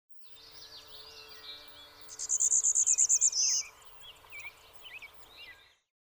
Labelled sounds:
Golden-winged Warbler (Vermivora chrysoptera)
- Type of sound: Alternate song
- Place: Coberly Sods, Randolph Co., West Virginia, United States
- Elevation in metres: 622
- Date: 2010-05-02 16:30